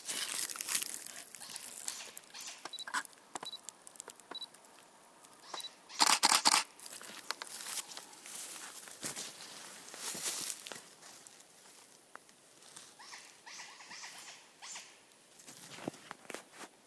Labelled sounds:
Great Grey Owl (Strix nebulosa)
- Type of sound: begging call